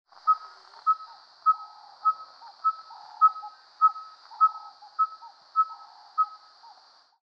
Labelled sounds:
Yellow-fronted Tinkerbird (Pogoniulus chrysoconus)
- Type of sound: song
- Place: Okavango river area, Caprivi strip, Namibia
- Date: 2016-11-17 11:00